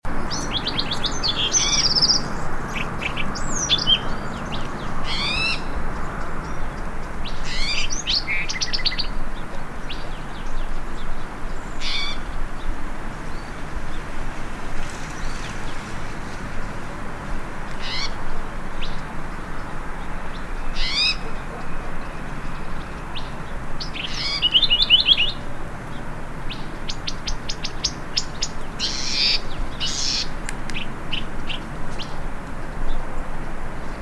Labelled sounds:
Bewick's Wren (Thryomanes bewickii)